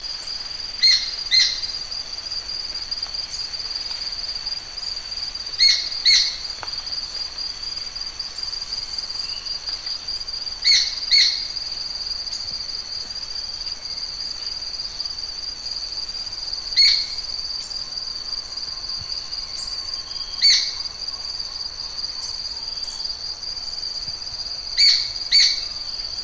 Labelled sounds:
Black-billed Treehunter (Thripadectes melanorhynchus)
- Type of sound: song
- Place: Sumaco road, Napo, Ecuador
- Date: 2006-02-15 07:00
- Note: ID certainty 100%. (Archiv. tape 191 side B track 51 seq. A)